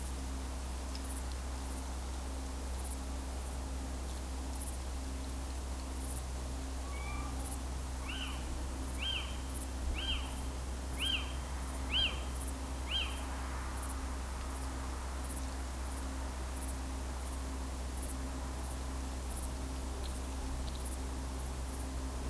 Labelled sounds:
Little Owl (Athene noctua)
- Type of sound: call